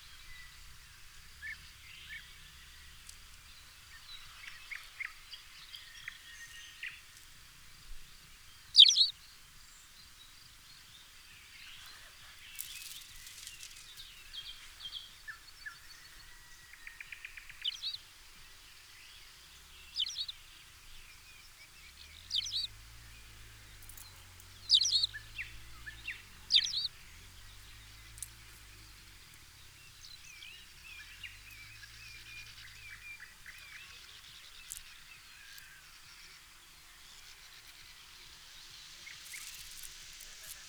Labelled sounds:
Tawny Pipit (Anthus campestris)
- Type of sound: song